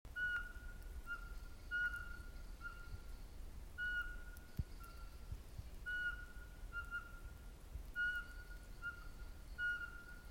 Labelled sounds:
Eurasian Pygmy Owl (Glaucidium passerinum)
- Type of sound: song
- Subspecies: passerinum
- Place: Hronov, Náchod District, Hradec Králové Region, Czech Republic
- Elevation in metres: 500
- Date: 2017-02-17 17:15